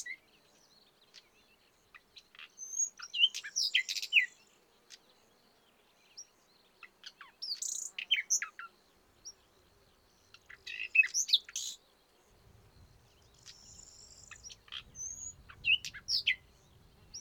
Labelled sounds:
Common Nightingale (Luscinia megarhynchos)